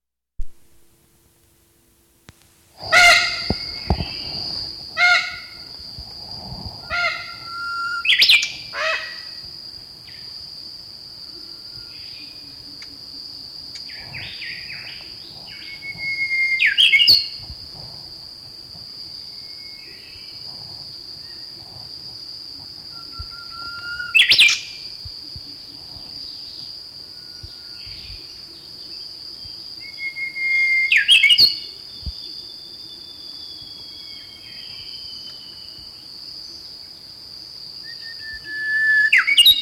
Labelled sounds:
Fiji Bush Warbler (Horornis ruficapilla)
- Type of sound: song
- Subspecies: ruficapilla
- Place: Vunisea-Namara Rd., Fiji
- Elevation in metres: 100